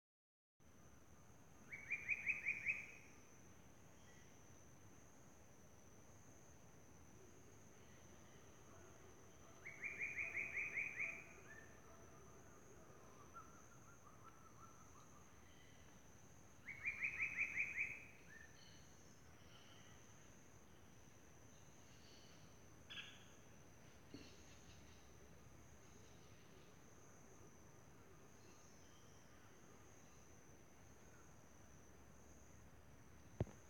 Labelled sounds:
White-eyed Attila (Attila bolivianus)
- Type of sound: song
- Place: Leticia, Amazonas Department, Isla Mocagua, Colombia
- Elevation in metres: 70
- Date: 2016-09-15 08:00